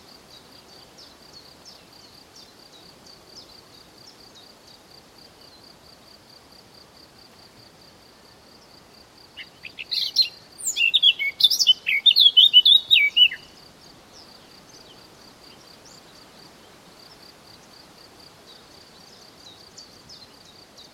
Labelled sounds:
Eurasian Blackcap (Sylvia atricapilla)
- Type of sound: song